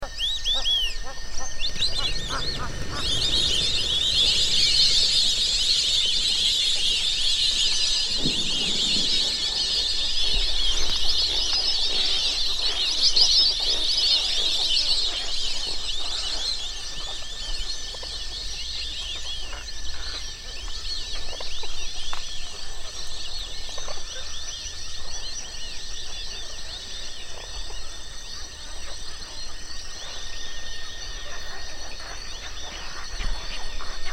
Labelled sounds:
White-faced Whistling Duck (Dendrocygna viduata)
- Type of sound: call, flight call
- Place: Reserva Ecológica de Guapi Açu (REGUA), RJ, Brazil
- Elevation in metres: 30
- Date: 2014-09-08 17:48
- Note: Calls from flushing birds at sunset